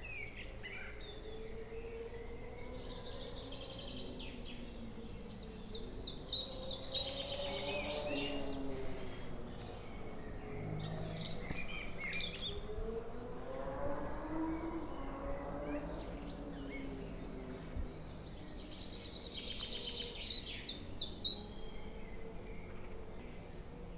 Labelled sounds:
Iberian Chiffchaff (Phylloscopus ibericus)
- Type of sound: song